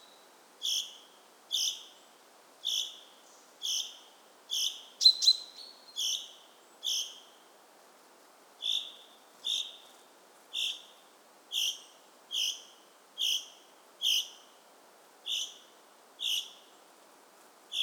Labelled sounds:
Common Chaffinch (Fringilla coelebs)